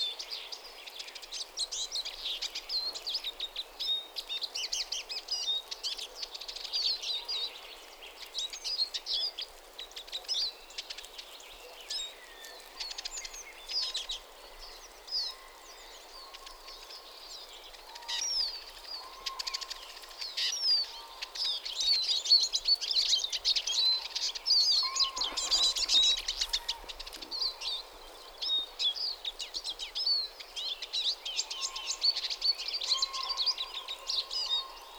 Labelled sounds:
Eurasian Siskin (Spinus spinus)